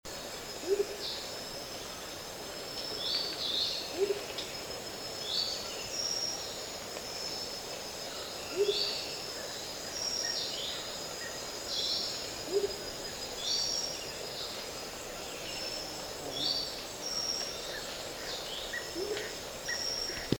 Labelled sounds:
Amazonian Motmot (Momotus momota)
- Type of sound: song
- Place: Bosque Chorro La Campana - Solano, Caqueta, Colombia
- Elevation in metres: 120
- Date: 2022-02-16 06:30